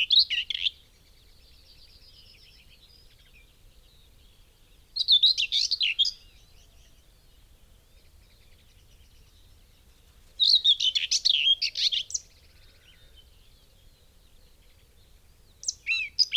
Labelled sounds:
Common Whitethroat (Curruca communis)